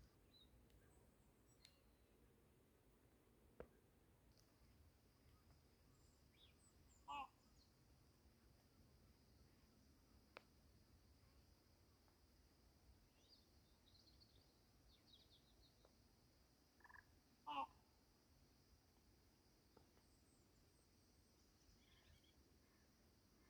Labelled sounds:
Eurasian Bittern (Botaurus stellaris)
- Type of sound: flight call